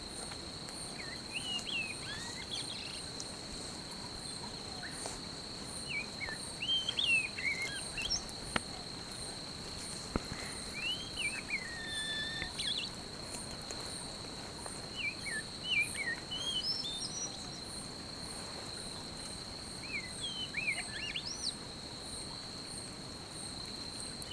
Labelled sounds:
Great Thrush (Turdus fuscater)
- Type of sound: song